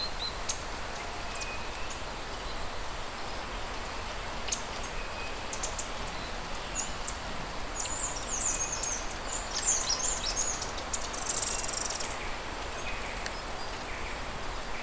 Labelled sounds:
Hooded Tanager (Nemosia pileata)
- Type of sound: call, song
- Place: West of Jeremoabo, Bahia, Brazil
- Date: 2004-01-24 17:00
- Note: ID certainty 100%. (Archiv. tape 301 side A track 6 seq. A)